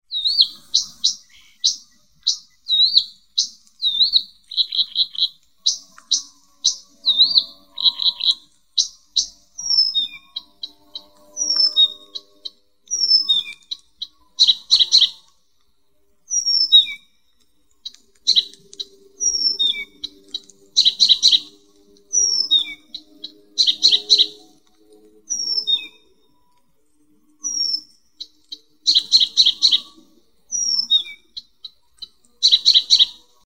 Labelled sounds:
Blyth's Reed Warbler (Acrocephalus dumetorum)
- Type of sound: song
- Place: Säter Municipality, Dalarnas län, Sweden
- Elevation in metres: 120
- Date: 2019-05-25 23:30